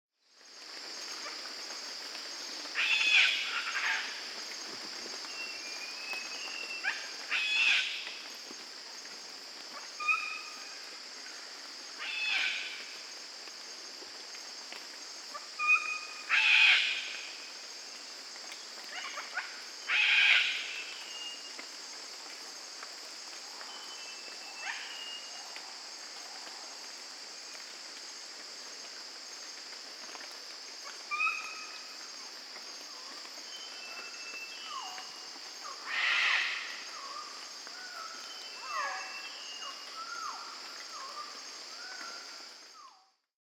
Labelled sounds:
Sulphur-crested Cockatoo (Cacatua galerita)
- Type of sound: call
- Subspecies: triton
- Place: near Malagufuk, Klasow Valley, Sorong, Papua Barat, Indonesia
- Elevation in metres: 100
- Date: 2019-08-18 07:30